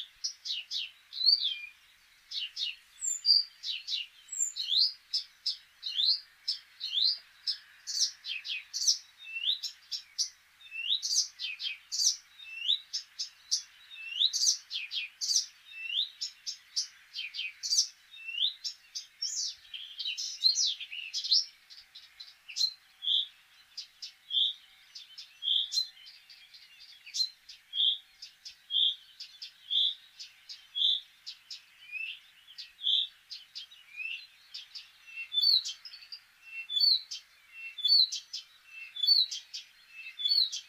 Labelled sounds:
Blyth's Reed Warbler (Acrocephalus dumetorum)
- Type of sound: song